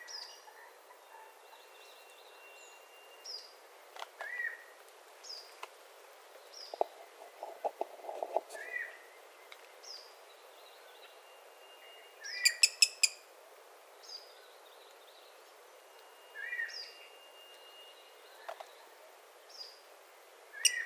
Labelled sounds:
Brown-breasted Bamboo Tyrant (Hemitriccus obsoletus)